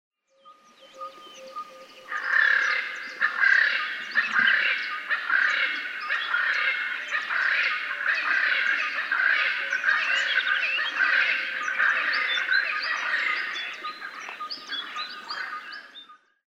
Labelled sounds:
Red-necked Spurfowl (Pternistis afer)
- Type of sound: call
- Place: Mutinondo Wilderness area, Northern Province, Zambia
- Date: 2016-09-13 06:30